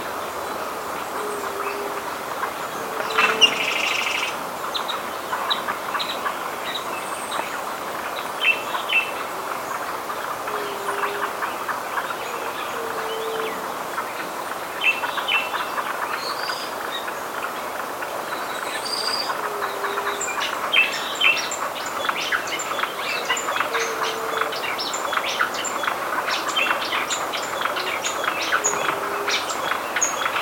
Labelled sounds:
Curve-winged Sabrewing (Pampa curvipennis)
- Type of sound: song